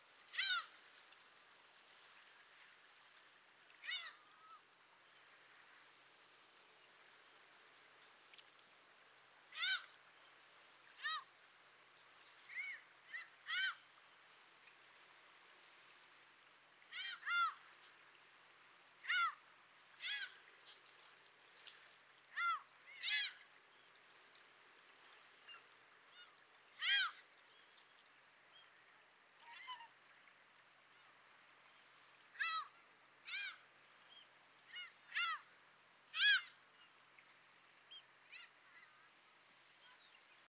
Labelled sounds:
Black-tailed Gull (Larus crassirostris)
- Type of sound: call